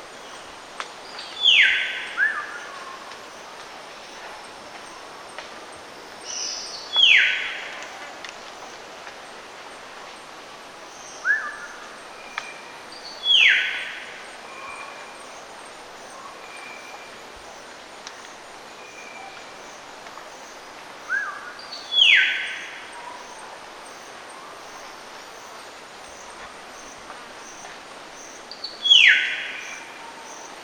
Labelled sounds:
Long-tailed Myna (Mino kreffti)
- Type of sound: call
- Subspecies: kreffti
- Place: near Hambere, Kolombangara, New Georgia Group, Western Province, Solomon Islands
- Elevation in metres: 10
- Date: 2015-09-08 08:22